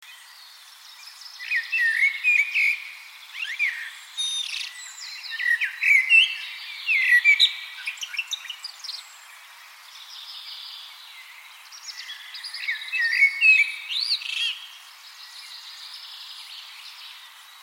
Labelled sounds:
Common Blackbird (Turdus merula)
- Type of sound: song
- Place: Saltfjärden, Kirkkonummi, Uusimaa, Finland
- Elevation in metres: 30
- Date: 2015-04-30 18:25